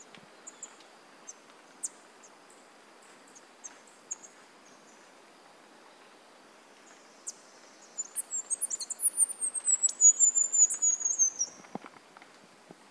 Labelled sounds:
Golden-eyed Flowerpiercer (Diglossa glauca)